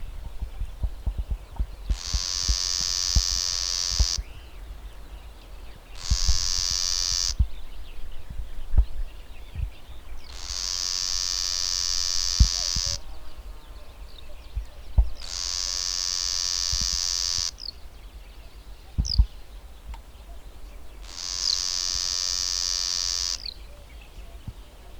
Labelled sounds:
Chinese Bush Warbler (Locustella tacsanowskia)
- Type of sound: song
- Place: Khalkhgol, Dornod, Mongolia
- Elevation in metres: 700
- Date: 2014-06-04 06:30